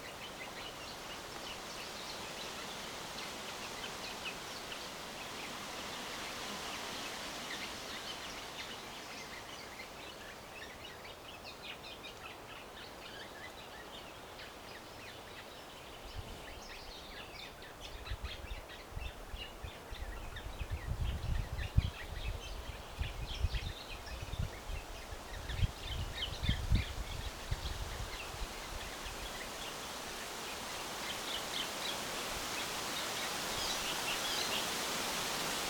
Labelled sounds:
Eurasian Golden Oriole (Oriolus oriolus)